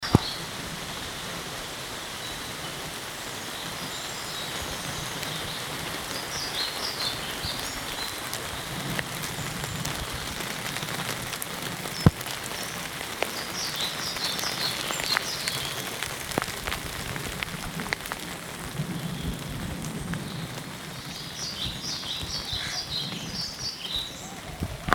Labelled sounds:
European Pied Flycatcher (Ficedula hypoleuca)
- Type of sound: song
- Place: Sint Odiliënberg, Roerdalen, Limburg, Netherlands
- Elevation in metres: 50
- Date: 2018-04-29 11:44